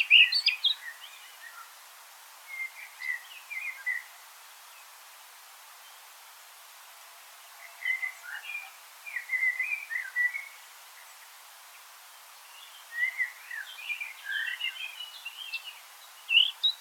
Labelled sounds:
Eurasian Blackcap (Sylvia atricapilla)
- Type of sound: song